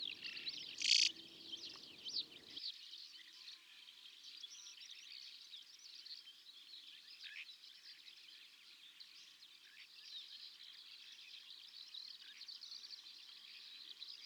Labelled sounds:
Calandra Lark (Melanocorypha calandra)
- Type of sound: call, raspy call
- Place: Campo de Belchite (near Codo), Zaragoza, Aragon, Spain
- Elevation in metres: 260
- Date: 2022-05-19 06:00